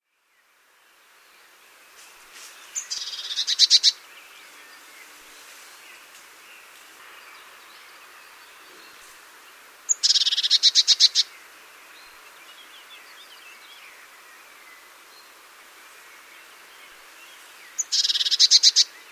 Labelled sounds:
Great Tit (Parus major)
- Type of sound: call
- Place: Corenc, France
- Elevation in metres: 750
- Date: 2010-04-29